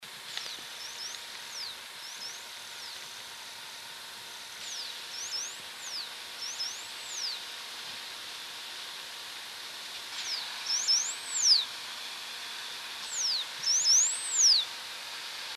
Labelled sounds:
Blue Finch (Porphyrospiza caerulescens)
- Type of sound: song
- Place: Serra de São José, Tiradentes, Minas Gerais, Brazil
- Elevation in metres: 1100
- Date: 1991-02-13 9:30
- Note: Fita K7 01-74